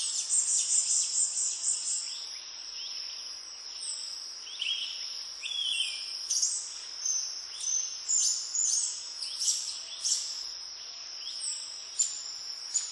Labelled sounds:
Yellow-legged Thrush (Turdus flavipes)
- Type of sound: song